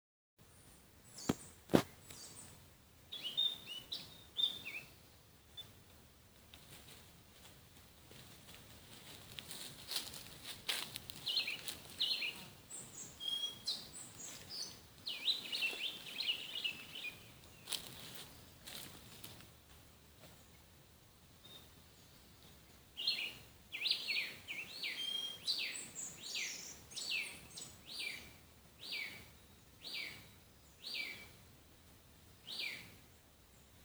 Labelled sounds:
Yellow-legged Thrush (Turdus flavipes)
- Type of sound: song
- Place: Santa Bárbara do Leste, Santa Bárbara do Leste, Minas Gerais, Brazil
- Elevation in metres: 1400
- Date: 2015-01-25 12:00
- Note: cantando no dossel - arvore aprox. 20 metros - 1300 metros de elevação - Mata Atlantica